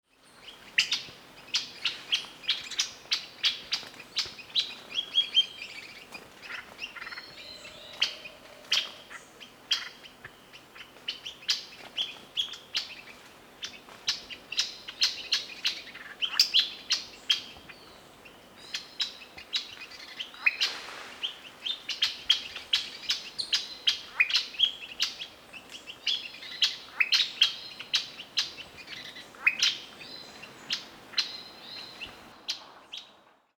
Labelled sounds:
Yellow-bellied Wattle-eye (Platysteira concreta)
- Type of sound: call
- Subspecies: graueri
- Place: Main Road, Kakamega Forest, Kenya
- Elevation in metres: 1600
- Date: 2018-11-11 10:30
- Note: Best listened to in sequence. Vocalizations from an active lek (in upper understory; 2-3m) over the course of 15 minutes. Four-five birds present. Part 4 (crescendo)